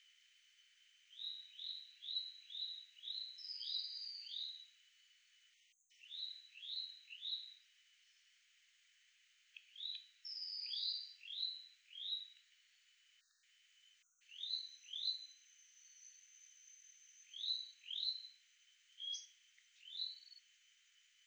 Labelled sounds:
Yellow-bellied Bulbul (Alophoixus phaeocephalus)
- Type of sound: song
- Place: Kulai District (near Kulai), Johor, Malaysia
- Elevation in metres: 500
- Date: 2023-11-10 12:30